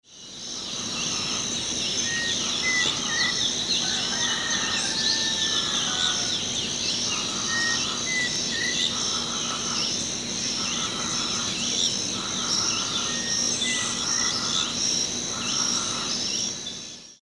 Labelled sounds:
Pheasant Cuckoo (Dromococcyx phasianellus)
- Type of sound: song
- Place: Pastaza: Canelos, Ecuador
- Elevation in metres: 500
- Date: 1996-09-19 6:00